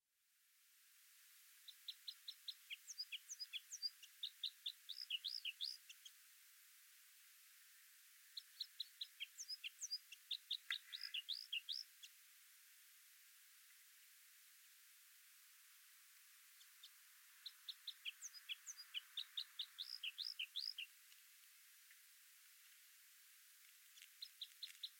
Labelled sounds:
Red Crossbill (Loxia curvirostra)
- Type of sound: song
- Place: El Ripollès (near Setcases), Girona, Catalonia, Spain
- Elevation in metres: 2100
- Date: 2013-12-18 10:00